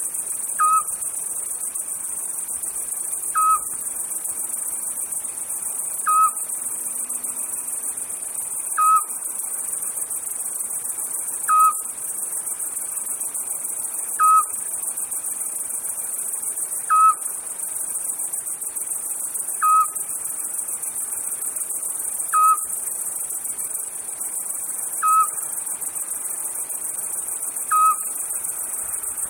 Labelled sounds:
Eurasian Scops Owl (Otus scops)
- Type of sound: song